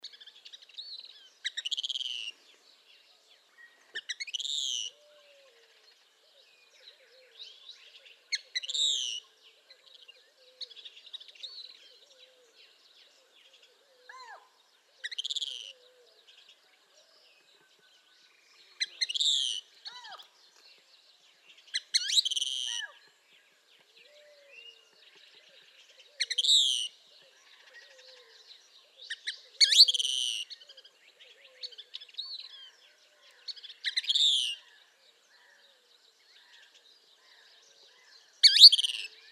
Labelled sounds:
Thick-billed Kingbird (Tyrannus crassirostris)
- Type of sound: call
- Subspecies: pompalis
- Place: Arroyo Mentidero y Rio Cuchujaqui, Sonora, Mexico
- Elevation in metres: 200
- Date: 2018-07-24 05:42